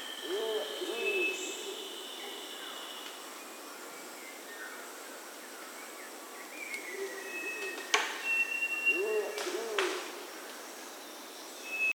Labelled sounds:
Wompoo Fruit Dove (Ptilinopus magnificus)
- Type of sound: song